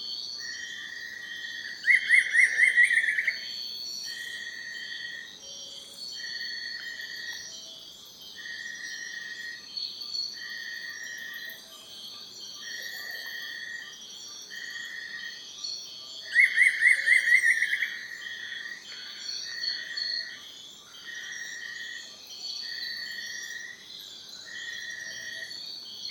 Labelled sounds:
Amazonian Barred Woodcreeper (Dendrocolaptes certhia)
- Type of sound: dawn song